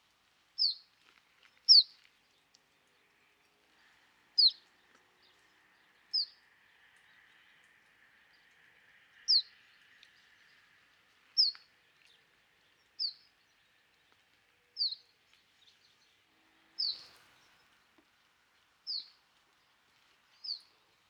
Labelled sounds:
Iberian Chiffchaff (Phylloscopus ibericus)
- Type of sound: call
- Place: Arrondissement de Montpellier (near Sète), Hérault, Occitanie, France
- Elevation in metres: 50
- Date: 2023-04-23 08:00